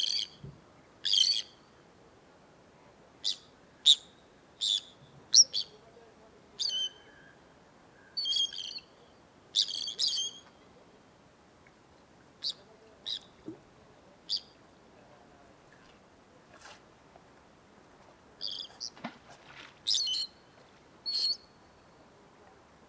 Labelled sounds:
Sandwich Tern (Thalasseus sandvicensis)